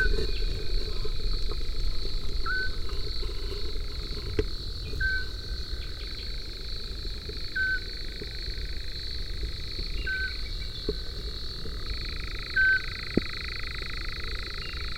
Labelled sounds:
European Nightjar (Caprimulgus europaeus)